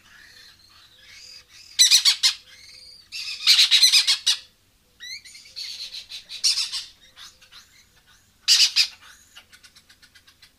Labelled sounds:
Lesser Kestrel (Falco naumanni)